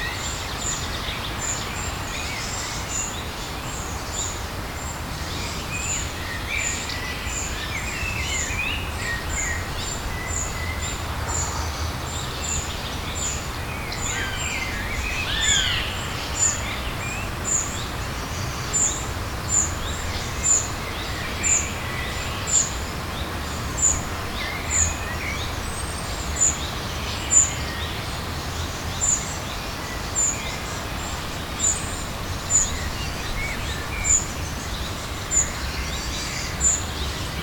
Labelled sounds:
Northern Goshawk (Accipiter gentilis)
- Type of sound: begging call